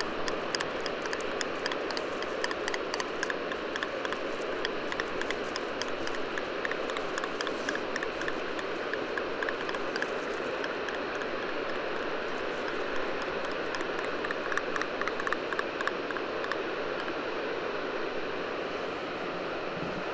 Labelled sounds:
Rock Ptarmigan (Lagopus muta)
- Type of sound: call